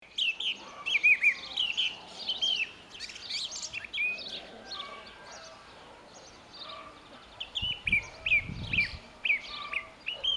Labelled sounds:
Song Thrush (Turdus philomelos)
- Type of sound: song
- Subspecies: philomelos
- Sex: male
- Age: adult
- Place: Toky, Pidvolochys'kyi district, Ternopil's'ka oblast, Ukraine
- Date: 2020-06-08 12:50